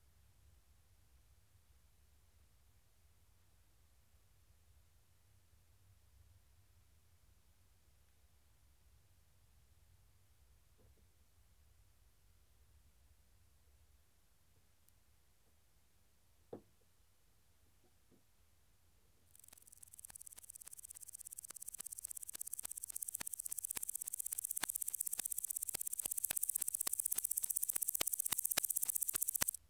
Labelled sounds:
Woodland Grasshopper (Omocestus rufipes)
- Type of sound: calling song